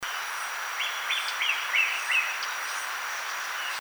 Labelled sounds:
Barred Long-tailed Cuckoo (Cercococcyx montanus)
- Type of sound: song
- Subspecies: patulus
- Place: Kirinyaga County, Kenya
- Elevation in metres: 2100
- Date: 2018-11-13 06:24